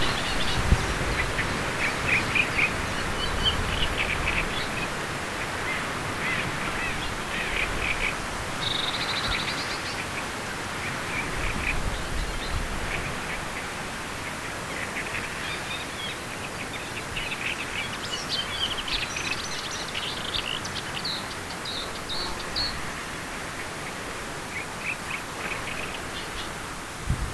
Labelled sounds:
Great Reed Warbler (Acrocephalus arundinaceus)
- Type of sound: song
- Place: Gedser, Kroghage, Denmark
- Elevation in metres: 4
- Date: 2014-05-24 16:44
- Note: Not breeding area the bird is on migration - bird singing from dense shrub just few meters from reed bed